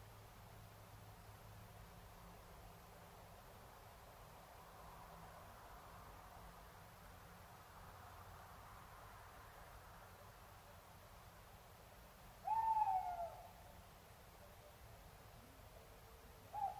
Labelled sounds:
Tawny Owl (Strix aluco)
- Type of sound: song